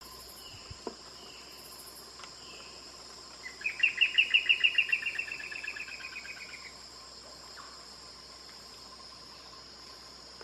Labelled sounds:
Dusky Antbird (Cercomacroides tyrannina)
- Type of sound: song
- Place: Caño bajo Aguas Negras, Solano, Caqueta., Colombia
- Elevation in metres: 180
- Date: 2018-04-22 09:00